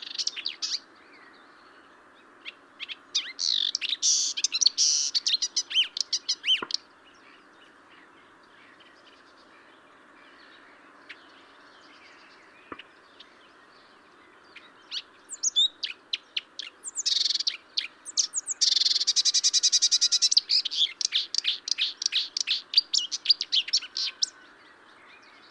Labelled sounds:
Marsh Warbler (Acrocephalus palustris)
- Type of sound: song